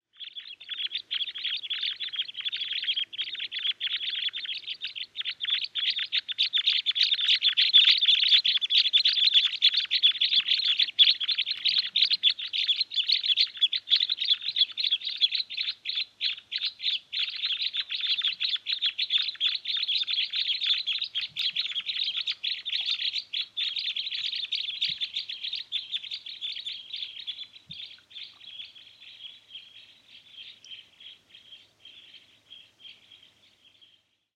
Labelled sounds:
Parrot Crossbill (Loxia pytyopsittacus)
- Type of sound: flight call
- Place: Bäcksjön, Umeå, Västerbottens län, Sweden
- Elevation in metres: 70
- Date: 2023-12-28 09:00
- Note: SNR 56dB (ISO/ITU). Call type N21